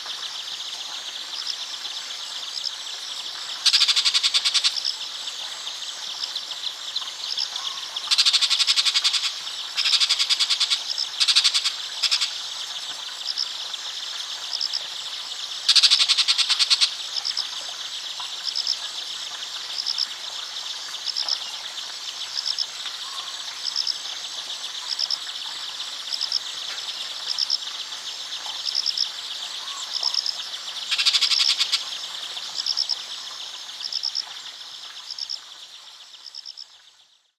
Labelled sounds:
Grey-backed Shrike (Lanius tephronotus)
- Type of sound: call